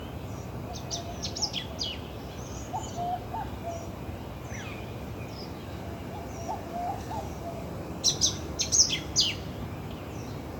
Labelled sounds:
Lemon-bellied Flyrobin (Microeca flavigaster)
- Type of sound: song
- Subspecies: flavigaster
- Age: adult
- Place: Charles Darwin University, Darwin Municipality, Northern Territory, Australia
- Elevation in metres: 10
- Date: 2021-05-14 08:42